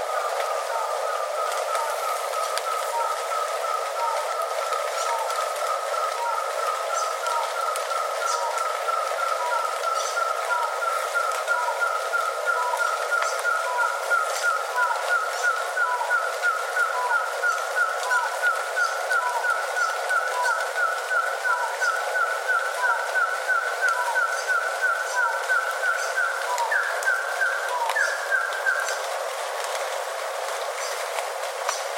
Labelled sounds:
Red-breasted Partridge (Arborophila hyperythra)
- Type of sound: song